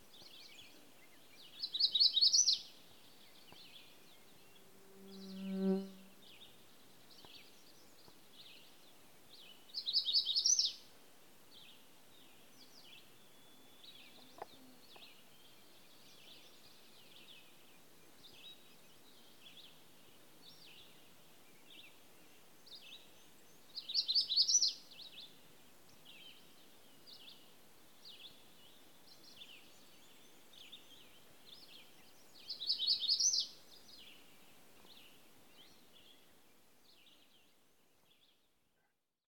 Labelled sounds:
Magnolia Warbler (Setophaga magnolia)
- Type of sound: song